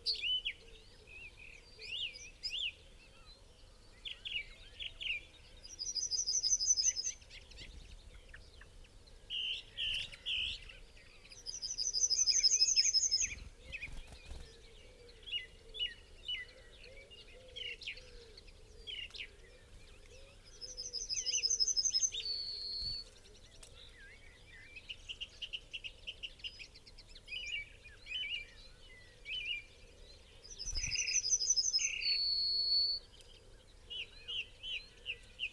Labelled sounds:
Yellowhammer (Emberiza citrinella)
- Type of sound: song